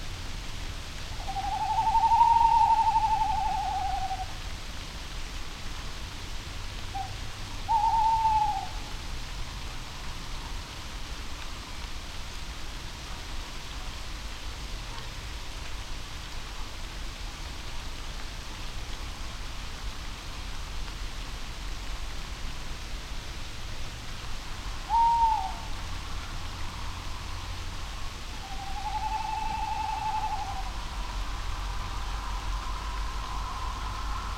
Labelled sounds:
Tawny Owl (Strix aluco)
- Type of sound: call